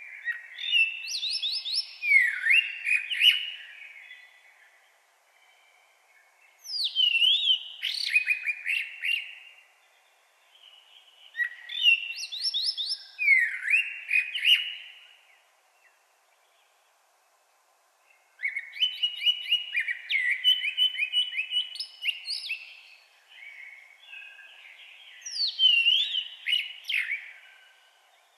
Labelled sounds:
Chinese Blackbird (Turdus mandarinus)